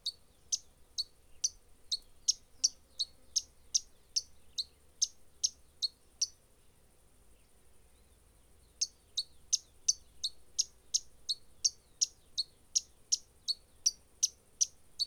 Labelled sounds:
White-vented Violetear (Colibri serrirostris)
- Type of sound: song